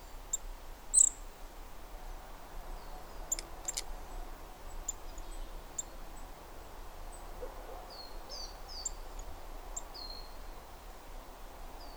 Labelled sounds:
Eurasian Nuthatch (Sitta europaea)
- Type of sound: call